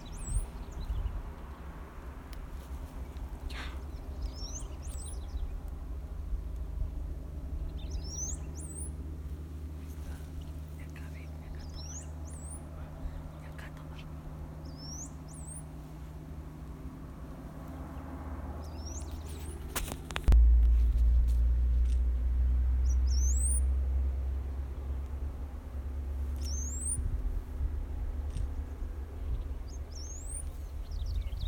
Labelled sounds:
Rufous-backed Inca Finch (Incaspiza personata)
- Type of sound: song